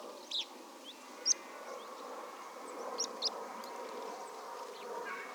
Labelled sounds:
Richard's Pipit (Anthus richardi)
- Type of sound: call, flight call
- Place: Mas Chauvet / ISTRES, France
- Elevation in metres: 30
- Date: 2021-11-21 10:00